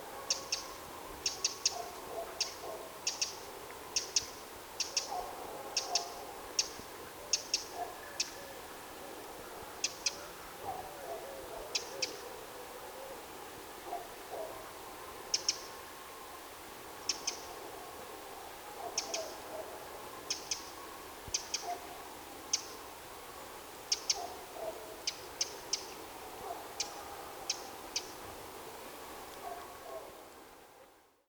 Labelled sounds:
Eurasian Wren (Troglodytes troglodytes)
- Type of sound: alarm call